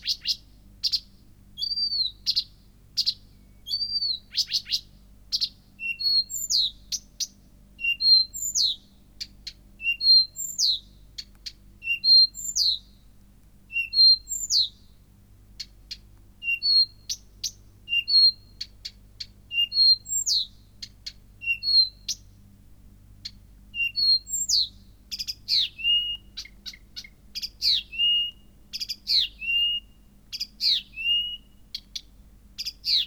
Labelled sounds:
Blyth's Reed Warbler (Acrocephalus dumetorum)